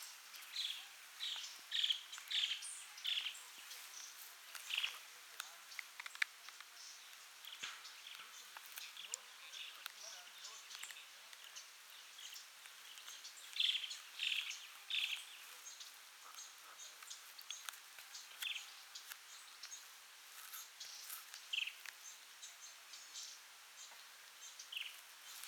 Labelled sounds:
Boat-billed Flycatcher (Megarynchus pitangua)
- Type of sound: song
- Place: Sima de las Cotorras, Ocozocoautla de Espinosa, Chiapas, Mexico
- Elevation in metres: 850
- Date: 2017-10-30 11:00
- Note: Recording filtered and amplified. Habitat was thorn scrub